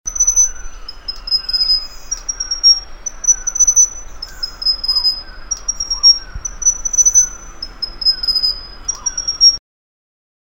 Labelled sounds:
Spotted Elachura (Elachura formosa)
- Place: Shemgang, Bhutan
- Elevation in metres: 1000
- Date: 2010-01-05